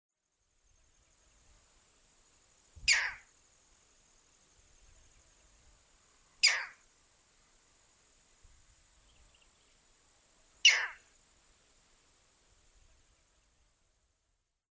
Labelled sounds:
Striated Heron (Butorides striata)
- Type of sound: Alarm call
- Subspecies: striata
- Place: Argentina Lagunas del Cielo, Serrania de Acambuco, Tartagal, Salta, Argentina